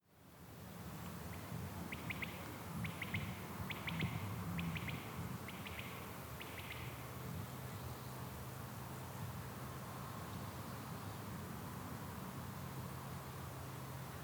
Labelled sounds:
Common Quail (Coturnix coturnix)
- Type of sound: song
- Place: Ludwigsburg (near Eberdingen), Stuttgart, Baden-Württemberg, Germany
- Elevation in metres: 380
- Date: 2019-07-20 10:48
- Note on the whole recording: Cut 1 of 2. Singing Quail hidden in cornfield. Recorded from edge of forest. Even with the forest behind me, and the recorder pointed towards farmland, reverberation is significantly altering the sound of the Quail's song (compare XC488543). High-pass filter 75 Hz 48 dB, 400 Hz 6 dB, Volume +10 dB